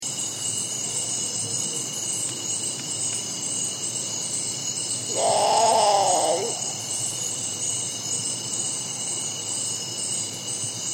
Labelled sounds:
Great Potoo (Nyctibius grandis)
- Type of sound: song
- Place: Hotel El Puente, Villa Tunari, Cochabamba, Bolivia
- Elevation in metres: 350
- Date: 1996-09-19 20:25